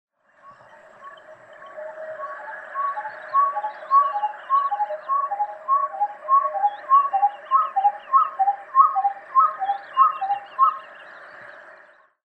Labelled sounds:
Black-collared Barbet (Lybius torquatus)
- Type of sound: duet
- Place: Cheetah Inn area, Hoedspruit, Limpopo, South Africa
- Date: 2013-02-11 08:00